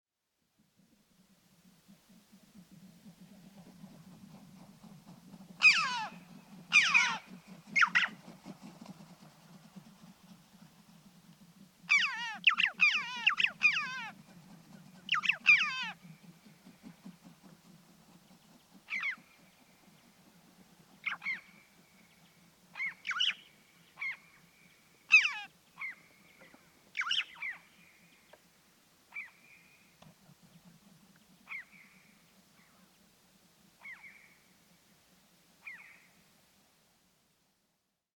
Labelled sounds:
Red-billed Chough (Pyrrhocorax pyrrhocorax)
- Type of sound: call
- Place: Chandmani, Khovd, Mongolia
- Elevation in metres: 2700
- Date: 2022-09-07 06:30